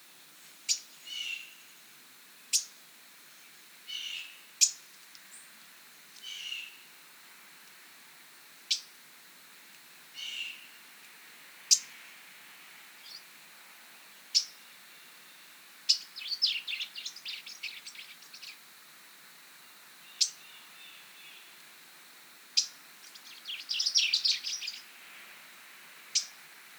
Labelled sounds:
Mourning Warbler (Geothlypis philadelphia)